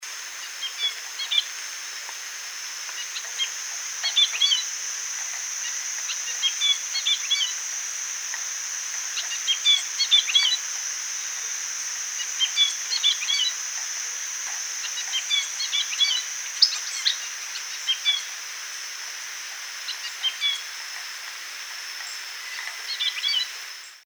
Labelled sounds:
Chestnut-breasted Chlorophonia (Chlorophonia pyrrhophrys)
- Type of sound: song
- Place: Montezuma Peak Road, Pueblo Rico, Risaralda, W Andes - Tatama National Park, Colombia
- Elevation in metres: 2150
- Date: 2012-04-22 13:46
- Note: Montane forest. Pair of small, dark birds in canopy. Light very poor but they looked like euphonias. Our guide, Disenia, listened to this recording and suggested Chlorophonia pyrrhophrys. This ID practically confirmed by comparison with XC51216